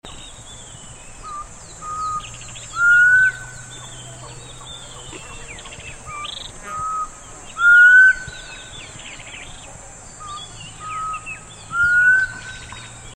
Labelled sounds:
Black Cuckoo (Cuculus clamosus)
- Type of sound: song
- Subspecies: clamosus
- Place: Mahango Game Park, Namibia
- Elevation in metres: 1000
- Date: 2009-11-20 9:07